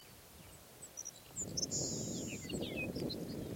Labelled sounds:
Savannah Sparrow (Passerculus sandwichensis)
- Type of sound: song
- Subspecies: wetmorei
- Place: Todos Santos Cuchumatán, Huehuetenango, Guatemala
- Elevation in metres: 3700
- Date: 2016-06-03 11:30
- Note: Voucher recording for: Eisermann, K., C. Avendaño & E. Matías (2017) Nesting evidence, density and vocalisations in a resident population of Savannah Sparrow Passerculus sandwichensis wetmorei in Guatemala. Bulletin of the British Ornithologists' Club 137: 37-45. Original full-length recording with sample rate 96 kHz available from the author